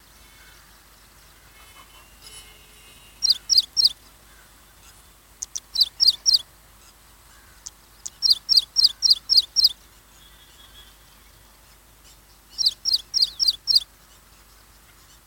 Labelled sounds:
Ashy Prinia (Prinia socialis)
- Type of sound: song
- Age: adult
- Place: Chennai, Kanchipuram, Tamil Nadu, India
- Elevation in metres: 0
- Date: 2020-10-10 09:00